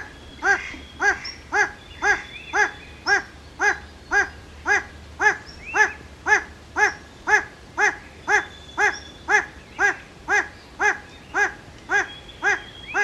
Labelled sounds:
Satyr Tragopan (Tragopan satyra)